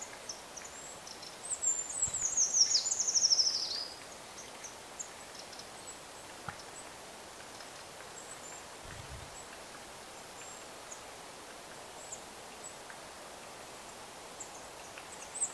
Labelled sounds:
Eurasian Treecreeper (Certhia familiaris)
- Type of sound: call, song
- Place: Gmina Kampinos (near Józefów), Warsaw West County, Masovian Voivodeship, Poland
- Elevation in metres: 80
- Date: 2023-03-04 10:30